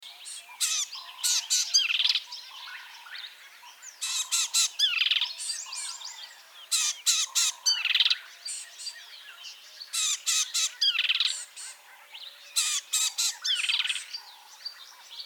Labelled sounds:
Rattling Cisticola (Cisticola chiniana)
- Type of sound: song
- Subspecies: campestris
- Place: Mkhuze Game Reserve, Kwazulu-Natal, South Africa
- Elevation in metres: 120
- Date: 2019-11-06 06:02